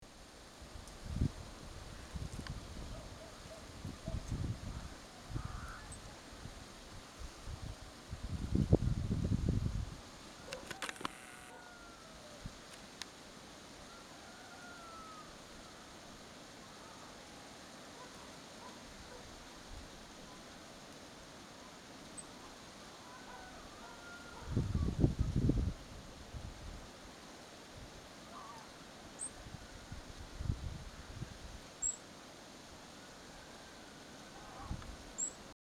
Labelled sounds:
Goldcrest (Regulus regulus)
- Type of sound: call
- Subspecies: regulus
- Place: Toky, Pidvolochys'kyi district, Ternopil's'ka oblast, Ukraine
- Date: 2017-03-25 13:16